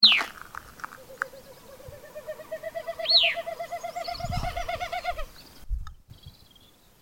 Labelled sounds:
Wilson's Snipe (Gallinago delicata)
- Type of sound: song
- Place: Salmon Lake, Nome Census Area, Alaska, United States
- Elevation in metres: 140
- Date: 2017-06-04 08:00